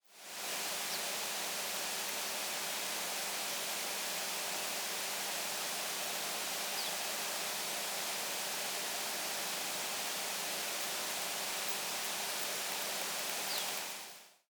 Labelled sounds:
Ortolan Bunting (Emberiza hortulana)
- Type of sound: nocturnal flight call
- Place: Cordes-sur-Ciel, Tarn, Occitanie, France
- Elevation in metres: 280
- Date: 2022-09-02 01:40